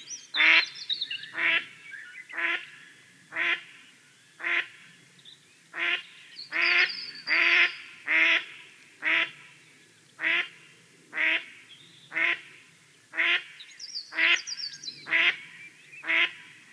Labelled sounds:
Mallard (Anas platyrhynchos)
- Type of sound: call